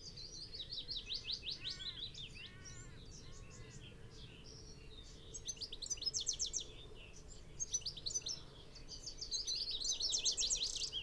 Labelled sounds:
European Goldfinch (Carduelis carduelis)
- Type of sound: song